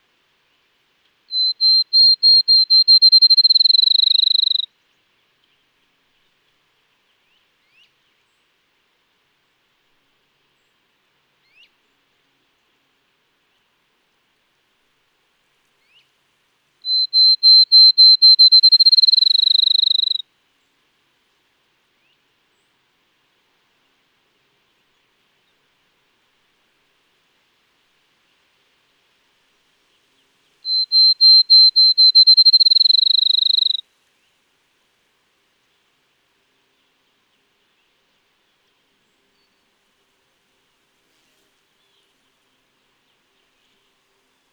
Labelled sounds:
Field Sparrow (Spizella pusilla)
- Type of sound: song